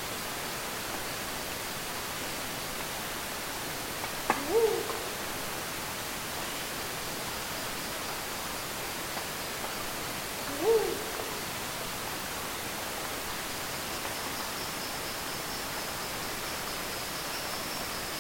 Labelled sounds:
African Wood Owl (Strix woodfordii)
- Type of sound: call